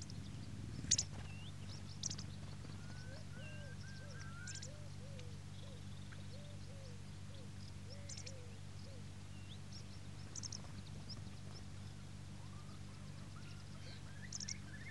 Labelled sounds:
White Wagtail (Motacilla alba)
- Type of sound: flight call